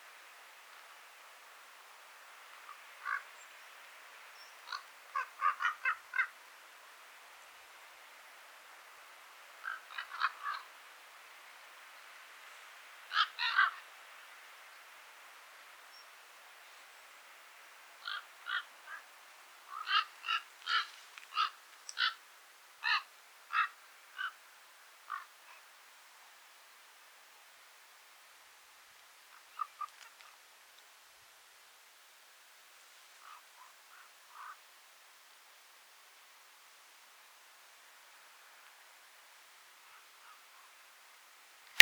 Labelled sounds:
Northern Raven (Corvus corax)
- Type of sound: call
- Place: Saint-Remèze, Ardèche, Auvergne-Rhône-Alpes, France
- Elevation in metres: 160
- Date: 2017-08-10 06:30
- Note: 4 birds flying over at sunrise